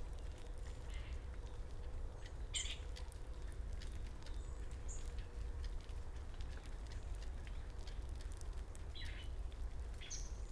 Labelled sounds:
Grey Partridge (Perdix perdix)
- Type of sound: call